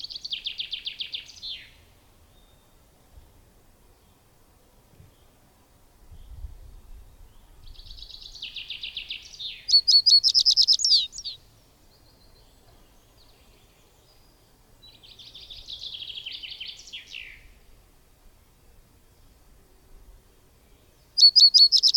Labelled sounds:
Common Reed Bunting (Emberiza schoeniclus)
- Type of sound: song